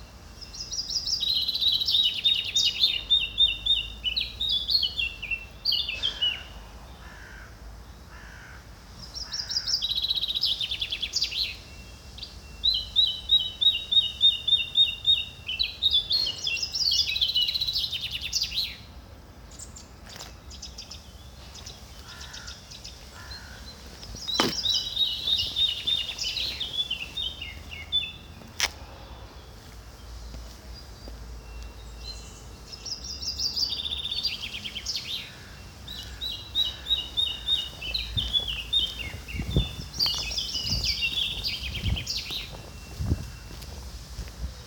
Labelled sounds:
Eurasian Blackcap (Sylvia atricapilla)
- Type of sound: song